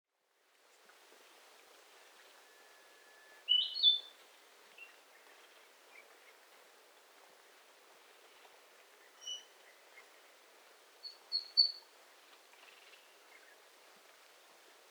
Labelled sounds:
Brown-flanked Bush Warbler (Horornis fortipes)
- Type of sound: song
- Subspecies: davidianus
- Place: Haiwan Forest Park, Fengxian, Shanghai, China
- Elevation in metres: 0
- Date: 2021-05-30 09:30